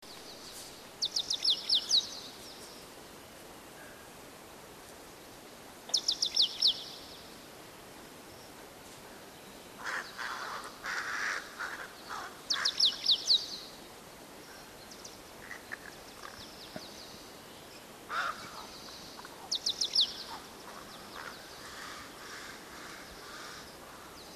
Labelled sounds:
African Pied Wagtail (Motacilla aguimp)
- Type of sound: song
- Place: Mansa Town, Capital of Luapula Province, Zambia
- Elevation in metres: 1210
- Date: 2012-03-23
- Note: Common, through-out urban Mansa. Rainy season